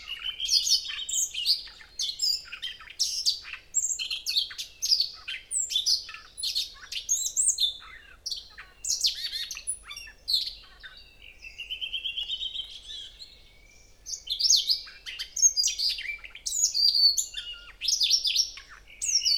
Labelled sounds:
Siberian Rubythroat (Calliope calliope)
- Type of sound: song